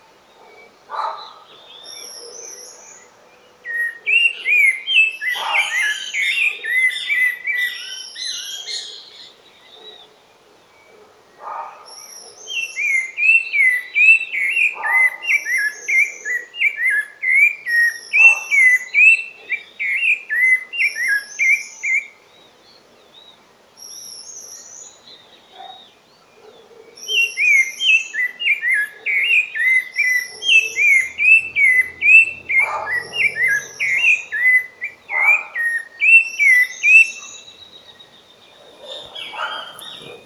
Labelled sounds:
Rufous-bellied Thrush (Turdus rufiventris)
- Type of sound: song